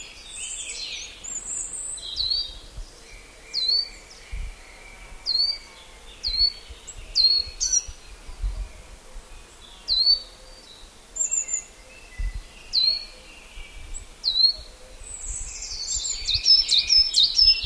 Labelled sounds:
Coal Tit (Periparus ater)